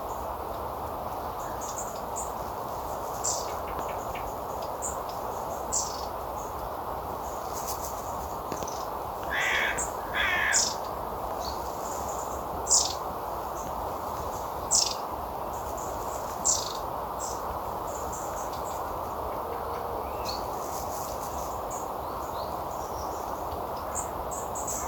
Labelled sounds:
Long-tailed Tit (Aegithalos caudatus)
- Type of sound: call